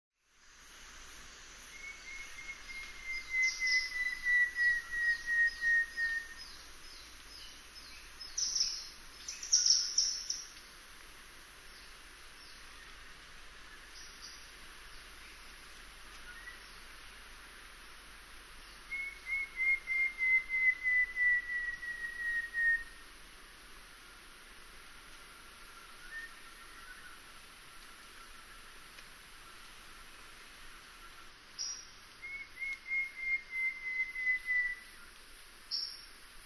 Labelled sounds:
Yellow Longbill (Macrosphenus flavicans)
- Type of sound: song
- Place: Budongo Eco lodge, Uganda
- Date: 2022-06-18 11:00